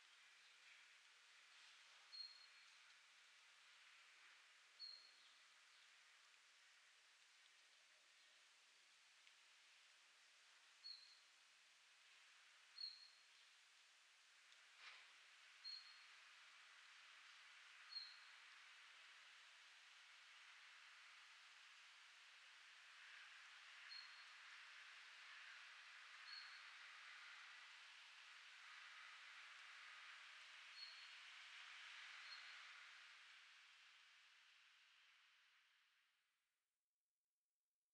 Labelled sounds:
Common Chiffchaff (Phylloscopus collybita)
- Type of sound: call